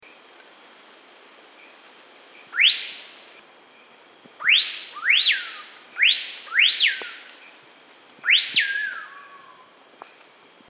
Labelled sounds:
Screaming Piha (Lipaugus vociferans)
- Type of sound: duet, song
- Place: Road Northwest of Atalaya, Junín, Peru
- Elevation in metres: 800
- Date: 2013-09-27 14:56
- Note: Highpass 300Hz, volume up